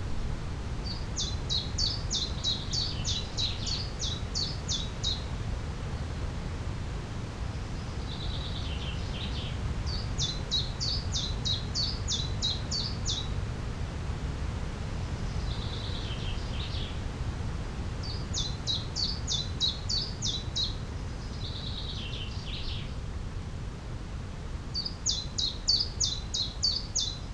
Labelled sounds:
Common Chiffchaff (Phylloscopus collybita)
- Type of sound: song